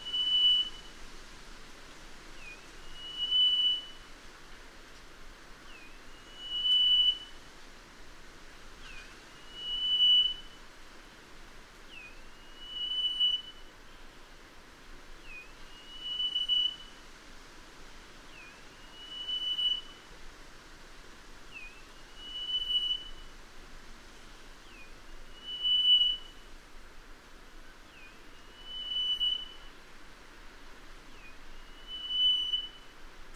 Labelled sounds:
Crossley's Vanga (Mystacornis crossleyi)
- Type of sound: song